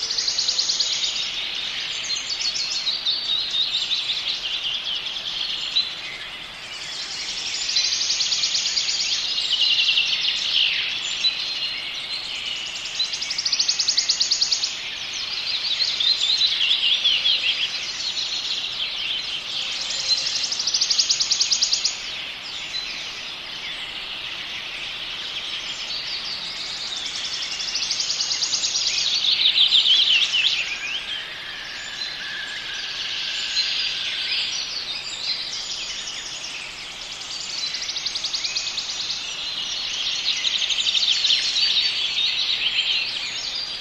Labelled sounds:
Wood Warbler (Phylloscopus sibilatrix)